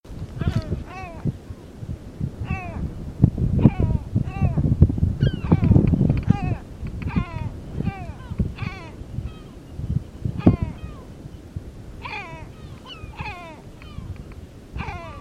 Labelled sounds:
Great Black-backed Gull (Larus marinus)
- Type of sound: alarm call
- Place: Oosterend Terschelling, Terschelling, Friesland, Netherlands
- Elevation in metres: 0
- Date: 2015-05-14 13:00
- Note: Raw recording off a breeding couple of Larus marinus. Alarmcall as we enter the nestlocation where they had 1 chick